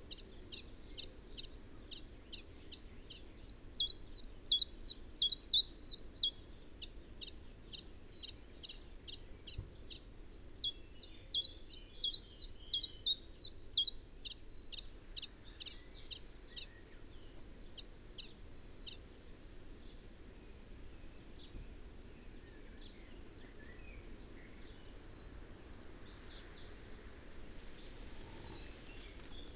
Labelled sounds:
Common Chiffchaff (Phylloscopus collybita)
- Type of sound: song